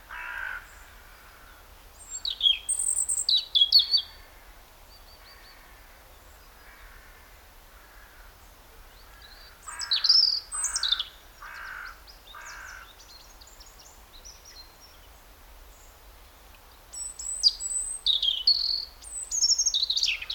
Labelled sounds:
European Robin (Erithacus rubecula)
- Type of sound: song